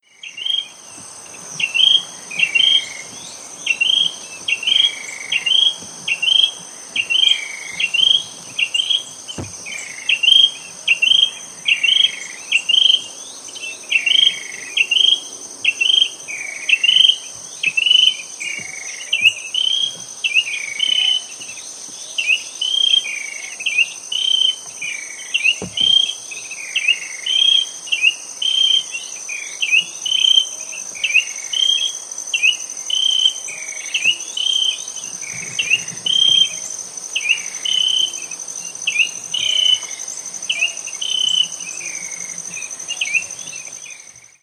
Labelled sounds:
Grey-backed Tailorbird (Orthotomus derbianus)
- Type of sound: song
- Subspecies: derbianus
- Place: Luzon (near Santa Maria), Laguna, Calabarzon, Philippines
- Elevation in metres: 650
- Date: 2019-06-16 07:30